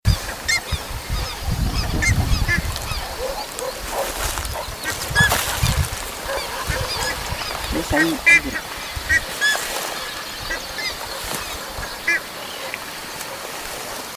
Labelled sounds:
Buff-necked Ibis (Theristicus caudatus)
- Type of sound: song
- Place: Characato, Cordoba, Argentina
- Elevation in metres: 1300
- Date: 2015-02-12 09:00